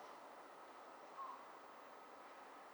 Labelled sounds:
Eurasian Bittern (Botaurus stellaris)
- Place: Hov, Uppsala, Uppsala län, Sweden
- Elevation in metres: 30
- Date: 2023-04-22 22:53